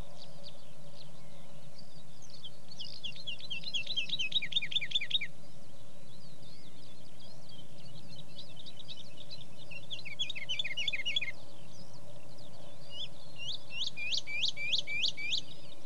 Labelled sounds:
Woodlark (Lullula arborea)
- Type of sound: song